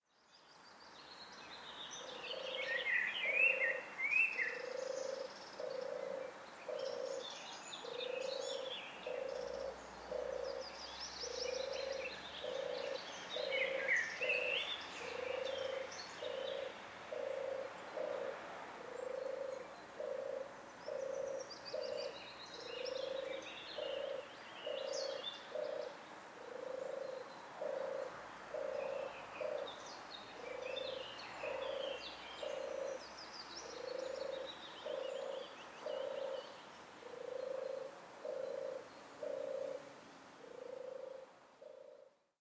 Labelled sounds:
European Turtle Dove (Streptopelia turtur)
- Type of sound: song
- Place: Deelen, Ede, Gelderland, Netherlands
- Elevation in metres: 80
- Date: 2013-05-18 10:00
- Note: Recording modified slightly (high-pass filtering, noise removal). same bird as XC215594